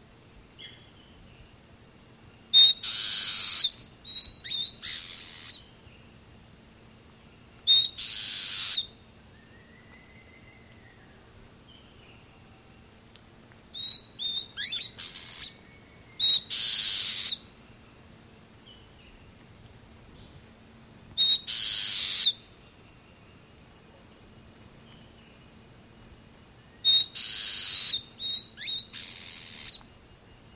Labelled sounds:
Ochre-rumped Antbird (Drymophila ochropyga)
- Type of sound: song